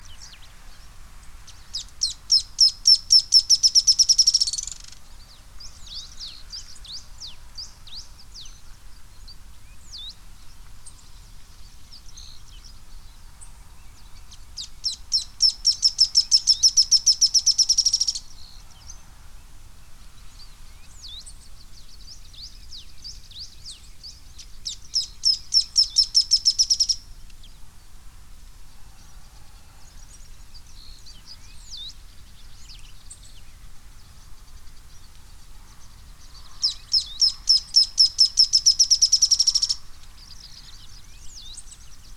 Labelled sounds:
Straight-billed Reedhaunter (Limnoctites rectirostris)
- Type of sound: ID certainty 100%. (Archiv. tape 380 side A track 19 seq. A)